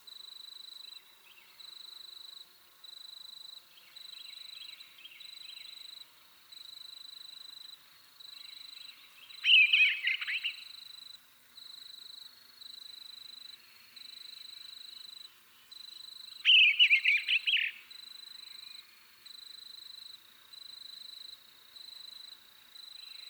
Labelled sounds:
Eastern Bluebird (Sialia sialis)